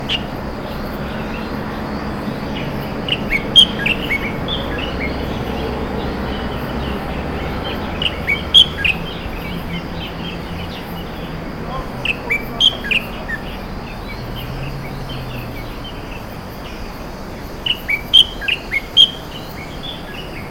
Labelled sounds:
Styan's Bulbul (Pycnonotus taivanus)
- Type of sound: call, song
- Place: Xiulin Township, Hualien County, Taiwan Province, Taiwan
- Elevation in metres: 70
- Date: 2015-11-11 08:30